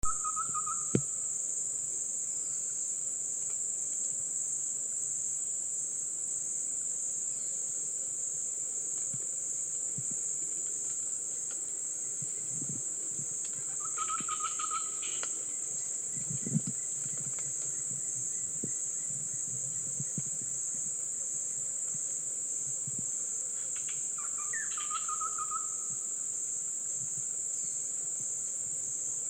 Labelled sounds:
Bold-striped Tit-Babbler (Mixornis bornensis)
- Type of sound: song
- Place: Klias Forest Reserve, Beaufort, Sabah, Malaysia
- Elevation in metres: 30
- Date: 2014-09-09 09:00